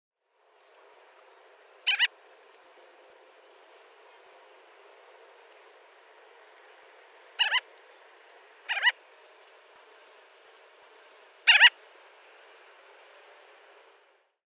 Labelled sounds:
Gull-billed Tern (Gelochelidon nilotica)
- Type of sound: flight call
- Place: Schrimpf Road, by Salton Sea, Calipatria, California, United States
- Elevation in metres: -70
- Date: 2011-06-10 14:40